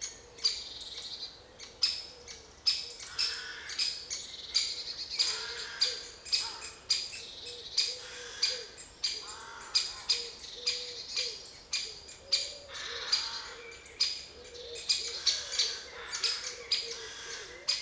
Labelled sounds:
Great Spotted Woodpecker (Dendrocopos major)